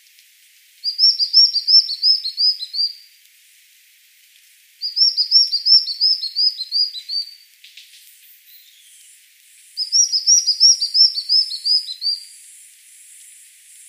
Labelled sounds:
White-bibbed Antbird (Myrmoderus loricatus)
- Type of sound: song